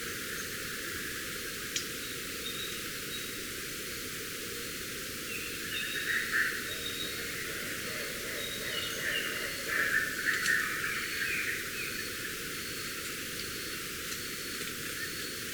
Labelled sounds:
Little Greenbul (Eurillas virens)
- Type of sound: song